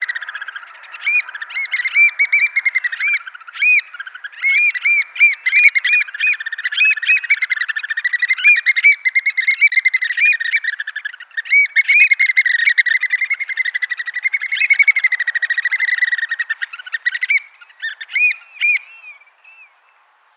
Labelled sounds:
Black Oystercatcher (Haematopus bachmani)
- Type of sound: call
- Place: Washington (near Anacortes), Skagit County, Washington, United States
- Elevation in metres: 0
- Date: 2017-01-21 13:30
- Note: Vocalization from two birds perched on a large rock in a bay